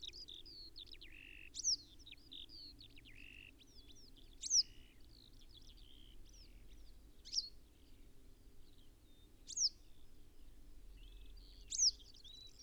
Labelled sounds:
Western Yellow Wagtail (Motacilla flava)